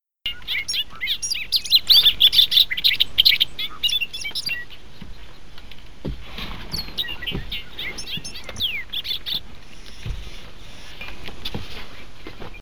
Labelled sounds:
Bobolink (Dolichonyx oryzivorus)
- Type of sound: song
- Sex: male
- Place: Knox Pond area, Malheur National Wildlife Refuge, Harney County, Oregon, United States
- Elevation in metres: 1300
- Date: 2008-05-18 17:00
- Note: Singing and displaying male. Amplification used in Audacity